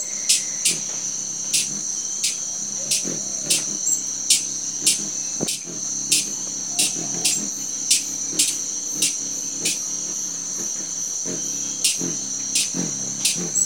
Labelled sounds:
Blue-fronted Lancebill (Doryfera johannae)
- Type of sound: call
- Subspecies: johannae
- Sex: female
- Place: Rio Bigal Biological Reserve, Orellana, Ecuador
- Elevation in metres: 950
- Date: 2017-11-04 15:00
- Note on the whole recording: A female inspecting potential nest-sites under a wooden roof above one of the showers at the reserve main building (which is open plan). Remarkably, there were three other active nests of this species within the same building, two very close to each other and less than a couple of metres from the area which this female was investigating. The third nest was under a table (!) on the floor above, but still only c. 15 m in a straight line from the others. In addition, a fourth active nest was located in another structure within a distance of another 20 m in the opposite direction